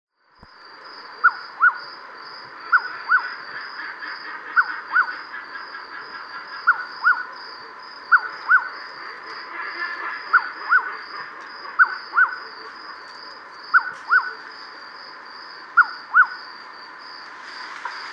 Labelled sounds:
Freckled Nightjar (Caprimulgus tristigma)
- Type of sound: song
- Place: Negash lodge, Ethiopia
- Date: 2015-12-21 5:30